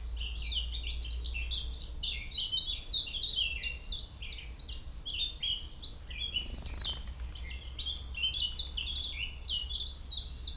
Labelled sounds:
Common Chiffchaff (Phylloscopus collybita)
- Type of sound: song